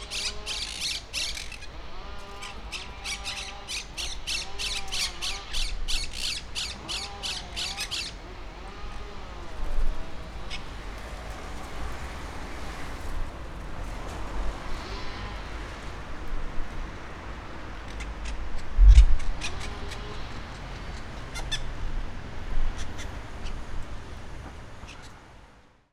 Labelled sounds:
Monk Parakeet (Myiopsitta monachus)